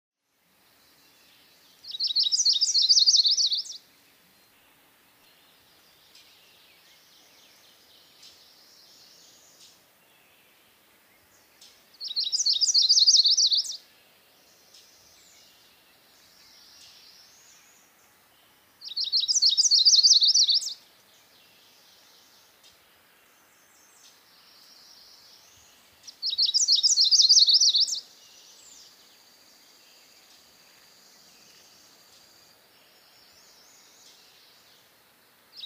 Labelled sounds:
Chestnut-sided Warbler (Setophaga pensylvanica)
- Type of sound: song
- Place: Moosehorn NWR, Baring Unit, Washington Co, Maine, United States
- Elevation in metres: 50
- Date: 2012-05-22 08:25